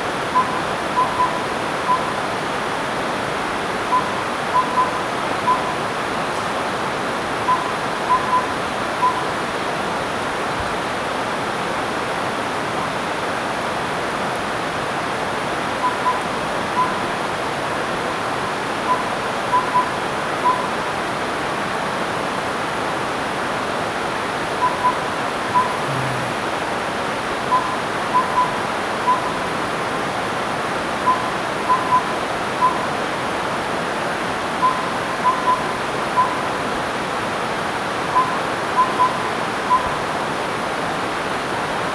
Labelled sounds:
Collared Owlet (Taenioptynx brodiei)